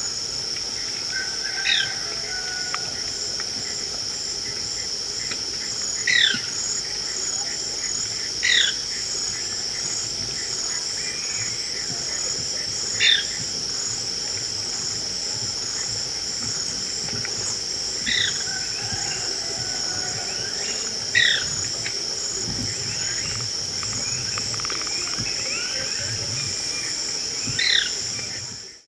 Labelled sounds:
White-bearded Manakin (Manacus manacus)
- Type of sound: call